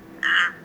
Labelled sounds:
Hooded Crow (Corvus cornix)
- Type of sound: aberrant, subsong
- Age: adult
- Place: Berlin-Kreuzberg, Germany
- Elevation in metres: 40
- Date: 2022-11-30 08:58
- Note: Unusual, quack like call of a Hooded crow (Corvus cornix). Urban enviroment with maple, poplar, basswood and plane trees, and also some bushes and lawns. Feeding place covered with gravel. Olympus LS-P4. Gain: 13 dB; NR: -6 dB; LPF: No; HPF: No. 5°C, light wind e, overcast